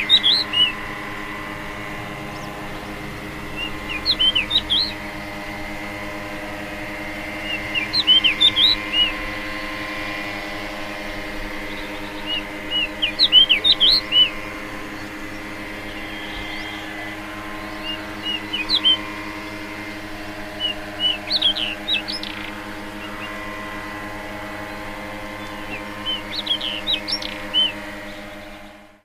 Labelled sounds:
Pied Bush Chat (Saxicola caprata)
- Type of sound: call